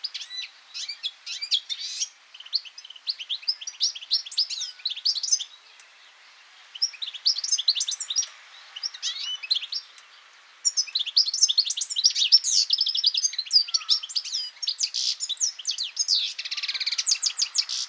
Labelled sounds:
European Goldfinch (Carduelis carduelis)
- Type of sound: song
- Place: Réserve Ornithologique Du Teich (near Le Teich), Gironde, Nouvelle-Aquitaine, France
- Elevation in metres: 0
- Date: 2024-03-23 14:00